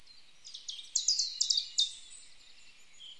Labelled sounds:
Common Chiffchaff (Phylloscopus collybita)
- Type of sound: call
- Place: Bieszczady Mountains, Poland
- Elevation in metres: 850
- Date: 2020-04-18 7:10